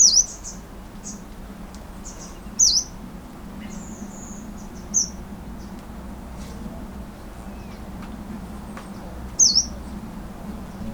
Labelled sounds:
Yellow-browed Warbler (Phylloscopus inornatus)
- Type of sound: call